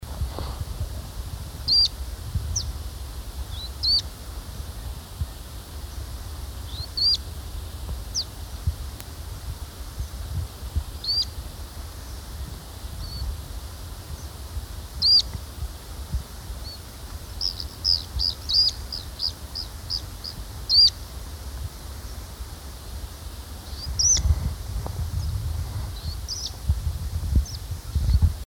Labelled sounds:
Brown-backed Chat-Tyrant (Ochthoeca fumicolor)
- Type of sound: call
- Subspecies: brunneifrons
- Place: Chimborazo: w-slope Loma Totol, Ecuador
- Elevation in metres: 3600
- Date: 1994-03-13